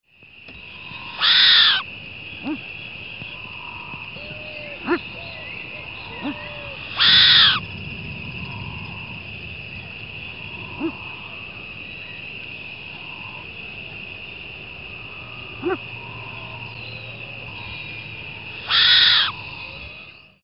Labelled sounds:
Striped Owl (Asio clamator)
- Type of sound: song
- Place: Lobos, Buenos Aires, Argentina
- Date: 1978-07-31